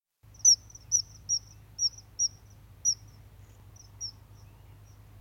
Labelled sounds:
Common Kingfisher (Alcedo atthis)
- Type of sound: flight call
- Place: Quelfes, Olhão, Faro, Portugal
- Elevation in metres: 0
- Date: 2020-08-30 10:00